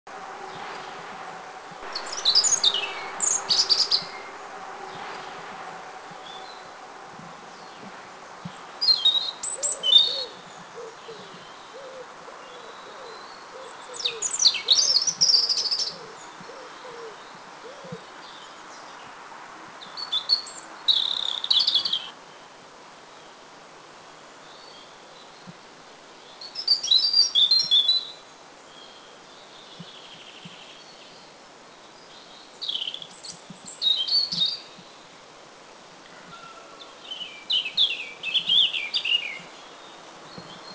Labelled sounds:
European Robin (Erithacus rubecula)
- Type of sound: call, song
- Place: Viersel, Antwerp, Flanders, Belgium
- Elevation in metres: 10
- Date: 2010-05-15 08:00